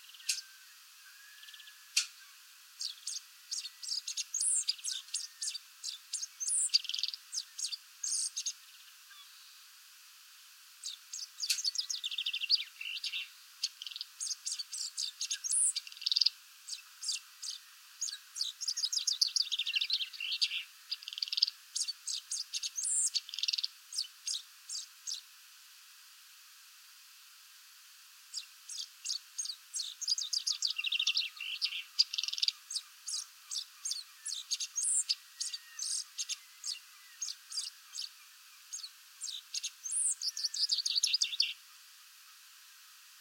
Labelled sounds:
Common Chaffinch (Fringilla coelebs)